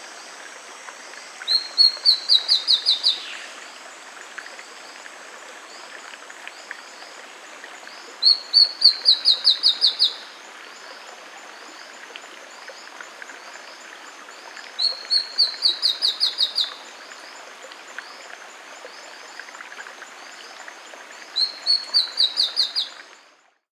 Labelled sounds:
Dull-mantled Antbird (Sipia laemosticta)
- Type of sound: song